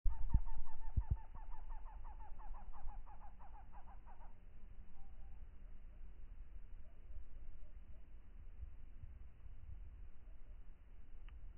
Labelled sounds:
Tropical Screech Owl (Megascops choliba)
- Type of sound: call, song
- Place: Paraíso, Cantón de Paraíso, Cartago, Costa Rica
- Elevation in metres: 1200
- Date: 2015-09-26 05:03